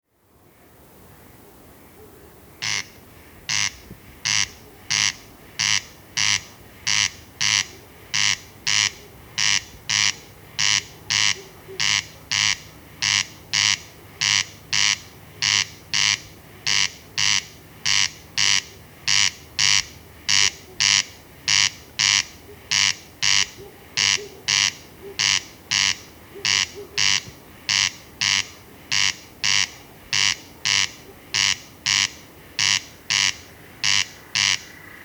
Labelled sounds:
Corn Crake (Crex crex)
- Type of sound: song
- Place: Metsanuka, Tartu Parish, Tartu maakond, Estonia
- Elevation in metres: 50
- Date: 2019-07-12 02:30